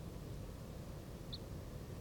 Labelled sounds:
Ortolan Bunting (Emberiza hortulana)
- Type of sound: nocturnal flight call
- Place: Arrondissement de Caen (near Feuguerolles-Bully), Calvados, Normandie, France
- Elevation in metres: 60
- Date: 2022-08-24 02:59